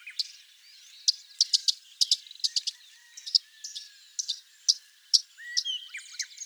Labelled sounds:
Rufous-capped Warbler (Basileuterus rufifrons)
- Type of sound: call
- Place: San Pablo Etla, San Pablo Etla, Oaxaca, Mexico
- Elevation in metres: 1700
- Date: 2021-05-19 07:00